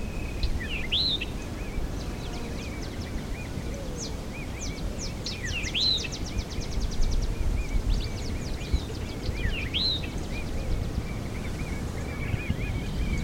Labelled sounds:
White-eyed Vireo (Vireo griseus)
- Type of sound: song